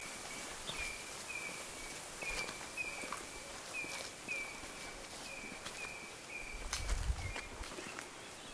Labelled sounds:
African Grey Hornbill (Lophoceros nasutus)
- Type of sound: song
- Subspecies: nasutus
- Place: Shai Hills Reserve, Ghana
- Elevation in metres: 80
- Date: 2017-11-23 09:54